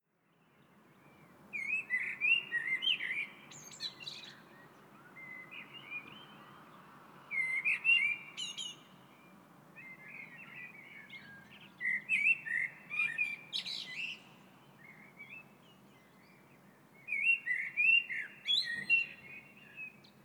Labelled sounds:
Common Blackbird (Turdus merula)
- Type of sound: call, song
- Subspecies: merula
- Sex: male
- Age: adult
- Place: Hochdorf / Enz, Baden-Württemberg, Germany
- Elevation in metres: 360
- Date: 2023-02-24 06:06